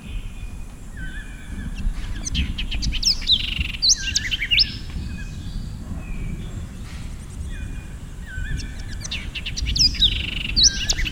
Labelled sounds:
House Wren (Troglodytes aedon)
- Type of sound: song